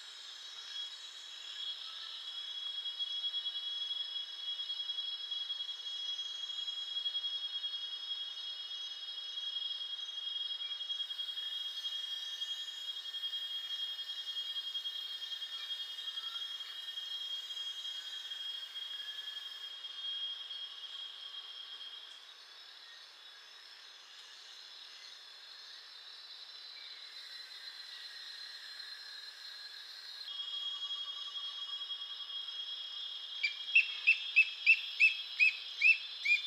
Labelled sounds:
Tschudi's Woodcreeper (Xiphorhynchus chunchotambo)
- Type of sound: call